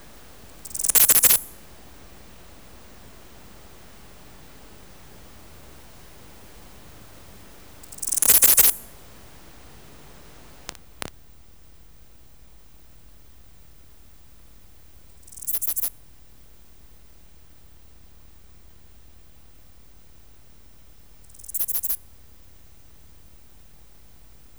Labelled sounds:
Zapatero's Saddle Bush-cricket (Albarracinia zapaterii)
- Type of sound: calling song
- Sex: male
- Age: adult
- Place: Teruel, Sierra de Penaroya, Spain
- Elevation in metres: 1900
- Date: 1980-10-03
- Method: studio recording
- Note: Filename: edza8008_125.wav; light: position-detection lamp; tape no.: R80-6